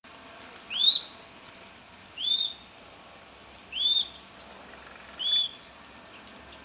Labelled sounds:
Olivaceous Woodcreeper (Sittasomus griseicapillus)
- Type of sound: song
- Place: Sitio Tomio, Salete, Santa Catarina State, Brazil
- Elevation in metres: 460
- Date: 2011-07-14 13:55